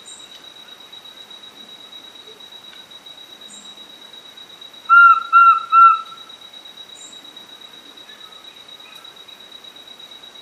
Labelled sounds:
East Brazilian Pygmy Owl (Glaucidium minutissimum)
- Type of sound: song